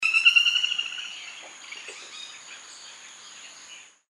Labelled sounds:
Red-backed Flameback (Dinopium psarodes)
- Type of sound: call
- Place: Kudawa area, Sri Lanka
- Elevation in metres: 360
- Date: 2016-04-01
- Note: Only end of call